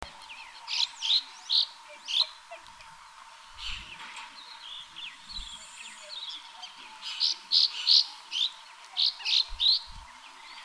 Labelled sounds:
White-winged Swallow (Tachycineta albiventer)
- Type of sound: song
- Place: Belmonte, Bahia, Brazil
- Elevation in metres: 20
- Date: 2017-03-29 07:30
- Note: FCF2037 - Fonoteca Casa da Floresta